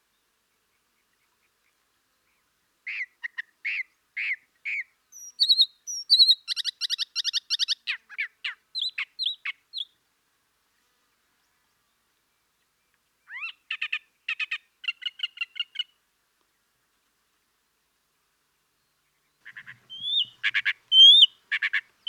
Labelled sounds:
Patagonian Mockingbird (Mimus patagonicus)
- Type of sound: song